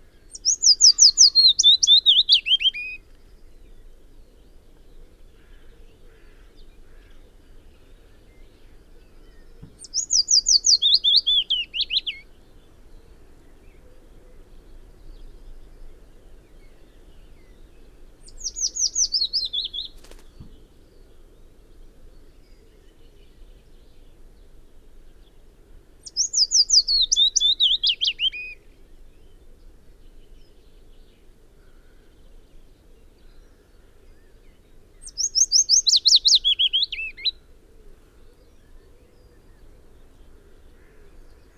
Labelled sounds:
Willow Warbler (Phylloscopus trochilus)
- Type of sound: song